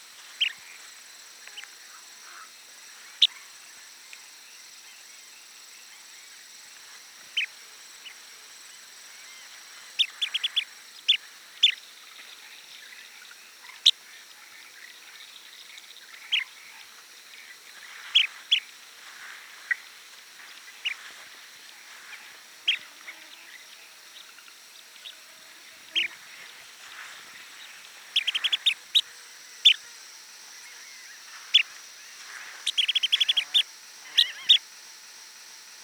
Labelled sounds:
Collared Plover (Charadrius collaris)